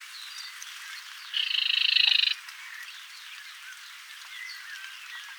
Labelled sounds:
Barred Warbler (Curruca nisoria)
- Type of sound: call
- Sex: male
- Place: Băneasa, Orașul Băneasa, Județul Constanța, Romania
- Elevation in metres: 90
- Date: 2014-06-21 15:30